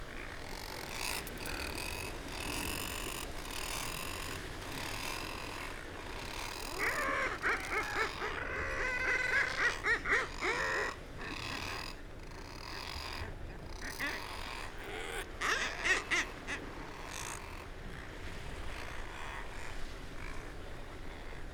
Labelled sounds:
Razorbill (Alca torda)
- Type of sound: call
- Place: Marloes and St. Brides, Pembrokeshire, Wales, United Kingdom
- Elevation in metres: 10
- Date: 2016-05-16 17:45